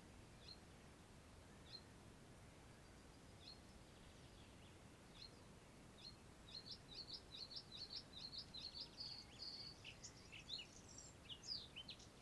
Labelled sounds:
Bluethroat (Luscinia svecica)
- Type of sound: song